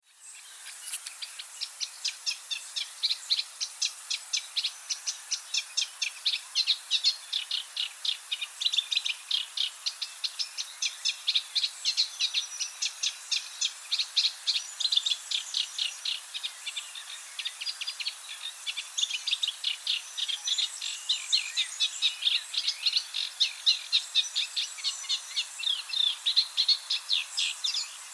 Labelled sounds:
Eurasian Reed Warbler (Acrocephalus scirpaceus)
- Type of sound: song
- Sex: male
- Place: Estuário do Âncora, Caminha, Viana do Castelo, Portugal
- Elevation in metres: 0
- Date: 2022-05-21 11:05